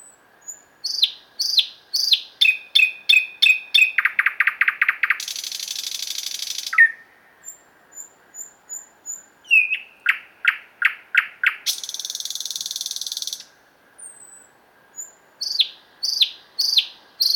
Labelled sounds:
Thrush Nightingale (Luscinia luscinia)
- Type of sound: song